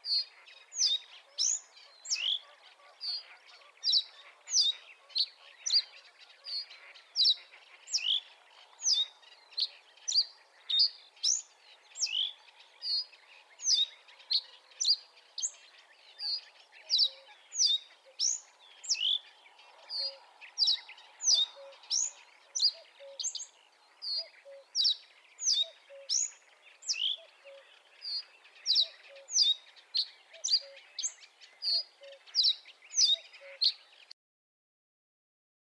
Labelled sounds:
Common Reed Bunting (Emberiza schoeniclus)
- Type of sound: song